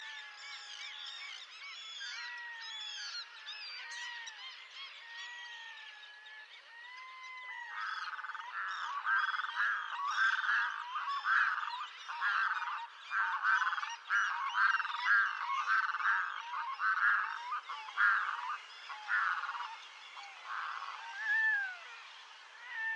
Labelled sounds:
Red-throated Loon (Gavia stellata)
- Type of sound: call, flight call, song
- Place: Lake Prestvannet, Tromsø, Troms, Norway
- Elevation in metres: 100
- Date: 2016-08-02 05:00
- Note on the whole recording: Several families of Loons using vocals to scare off the neighboring pairs, very load and powerful displays! Zoom H6 and Telinga stereo mic on tripod near the surface of the lake